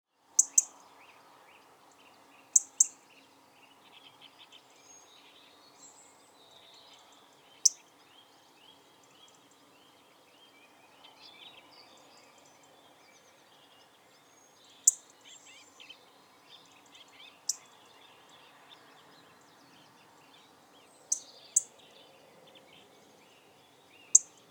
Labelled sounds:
European Robin (Erithacus rubecula)
- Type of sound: call
- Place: Cordes-sur-Ciel, Tarn, Occitanie, France
- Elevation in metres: 280
- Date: 2023-02-23 07:10